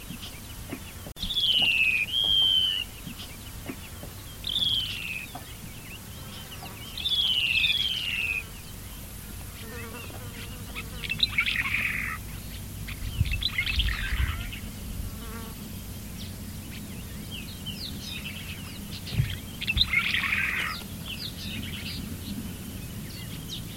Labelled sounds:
Red-breasted Swallow (Cecropis semirufa)
- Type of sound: song
- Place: Warmbad, Bosveld, Limpopo, South Africa
- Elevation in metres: 1000
- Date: 2015-12-12 04:00